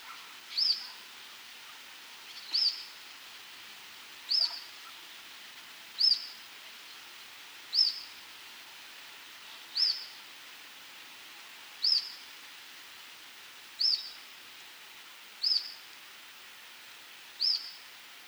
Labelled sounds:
Rough-legged Tyrannulet (Phyllomyias burmeisteri)
- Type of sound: call